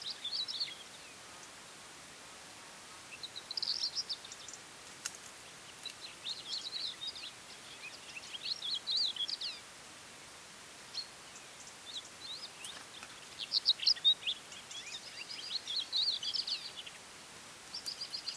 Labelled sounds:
Thekla's Lark (Galerida theklae)